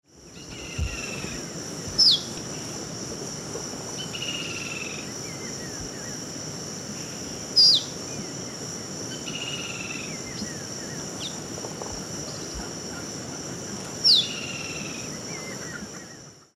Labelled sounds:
Chestnut-bellied Seedeater (Sporophila castaneiventris)
- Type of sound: call
- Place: Morona-Santiago: e-slope Cord. de Cutucú: Uuntsuants, Ecuador
- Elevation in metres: 560
- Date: 2002-01-16